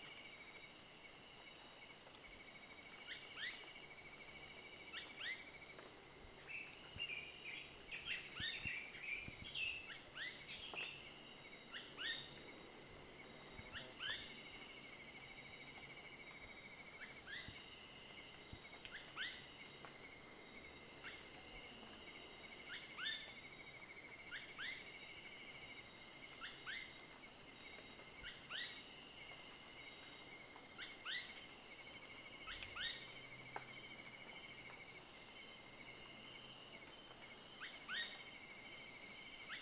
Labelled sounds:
Azara's Spinetail (Synallaxis azarae)
- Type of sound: song